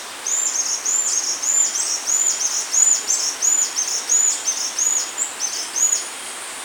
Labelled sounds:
Slaty-backed Chat-Tyrant (Ochthoeca cinnamomeiventris)
- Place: La Cristalina (Neira, Caldas), Colombia
- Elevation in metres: 2500
- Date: 2024-02-27 06:16